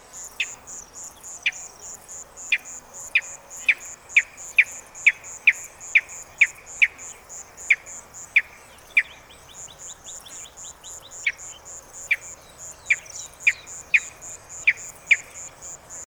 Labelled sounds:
African Crake (Crecopsis egregia)
- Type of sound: call